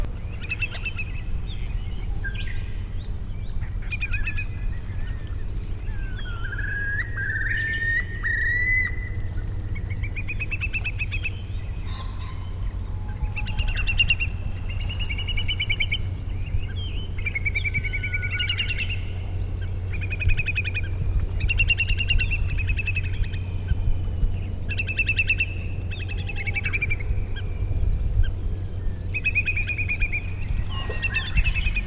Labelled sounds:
Eurasian Whimbrel (Numenius phaeopus)
- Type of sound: call, song
- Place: Gunsan, Jeollabuk-do, South Korea
- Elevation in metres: 0
- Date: 2020-05-08 10:09